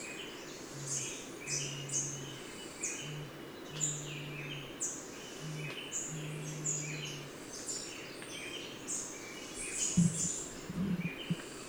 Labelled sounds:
Horned Guan (Oreophasis derbianus)